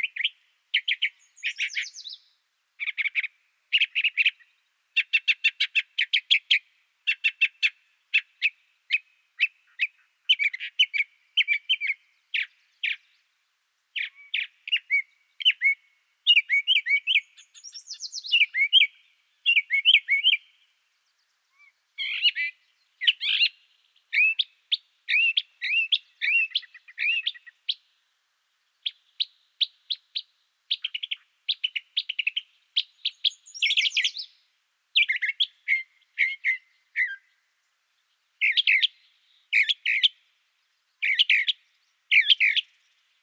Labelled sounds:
Northern Mockingbird (Mimus polyglottos)
- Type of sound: song